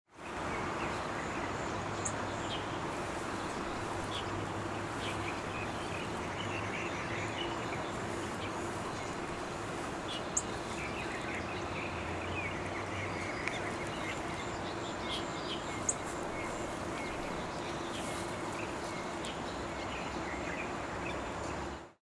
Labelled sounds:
Little Bunting (Emberiza pusilla)
- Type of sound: call
- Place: National Taiwan University (near Daan District), Taipei City, Taiwan
- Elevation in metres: 10
- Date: 2014-04-27 06:34